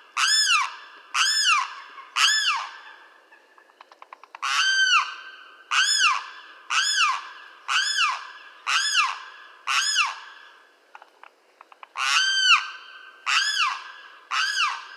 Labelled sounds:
Limpkin (Aramus guarauna)
- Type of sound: call